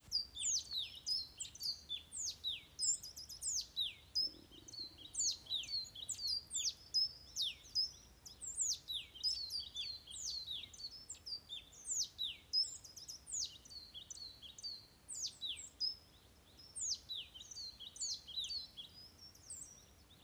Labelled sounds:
Coal Tit (Periparus ater)
- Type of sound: call, song
- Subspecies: cypriotes
- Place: Persephone Hiking Trail (near Troodos), Limassol, Cyprus
- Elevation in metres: 1700
- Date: 2023-04-20 12:00